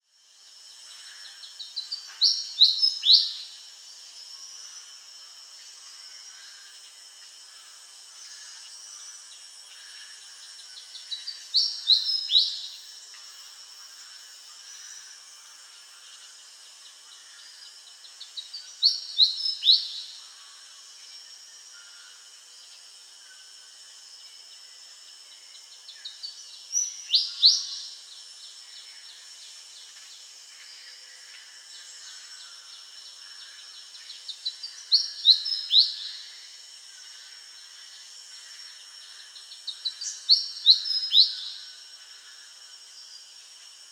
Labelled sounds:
Malaysian Pied Fantail (Rhipidura javanica)
- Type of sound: song
- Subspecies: longicauda
- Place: Bukit Timah Nature Reserve, Singapore
- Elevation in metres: 50
- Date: 2024-04-03 08:00